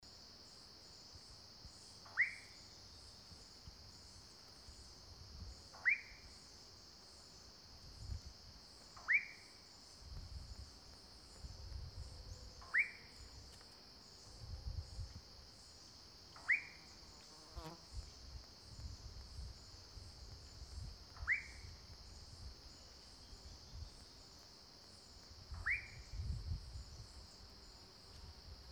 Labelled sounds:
Whiskered Wren (Pheugopedius mystacalis)
- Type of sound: call
- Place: Clarita Botero, Ibagué, Tolima, Colombia
- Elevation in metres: 1600
- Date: 2013-06-09 11:30